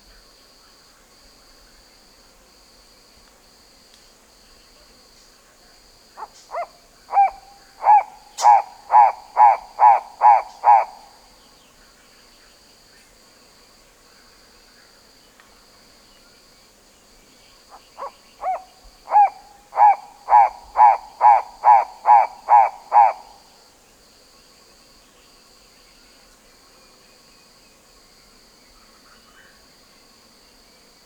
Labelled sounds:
Fischer's Turaco (Tauraco fischeri)
- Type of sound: song